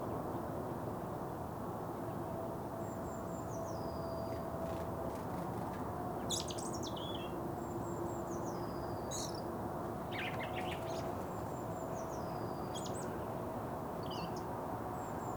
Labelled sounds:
European Robin (Erithacus rubecula)
- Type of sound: song, subsong
- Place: Arnhem, Arnhem, Gelderland, Netherlands
- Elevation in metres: 10
- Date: 2016-12-30 08:31